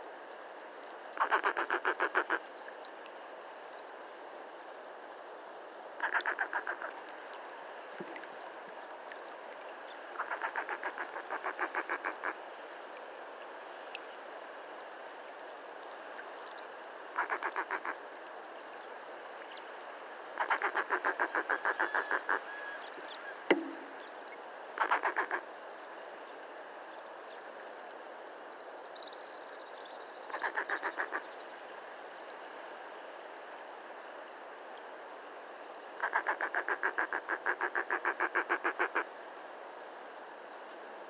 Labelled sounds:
Roseate Spoonbill (Platalea ajaja)
- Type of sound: call